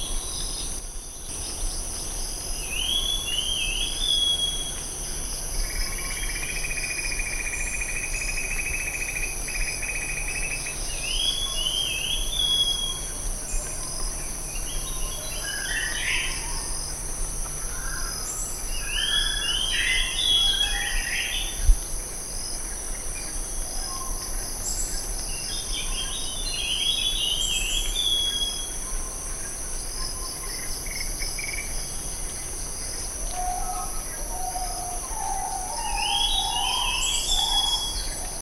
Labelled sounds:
White-chested Babbler (Pellorneum rostratum)
- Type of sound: song